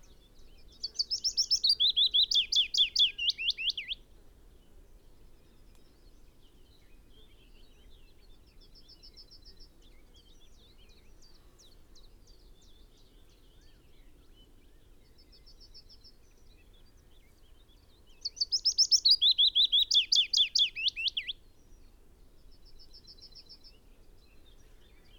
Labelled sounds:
Willow Warbler (Phylloscopus trochilus)